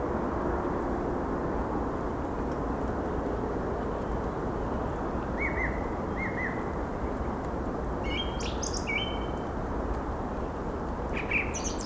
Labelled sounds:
Song Thrush (Turdus philomelos)
- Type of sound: song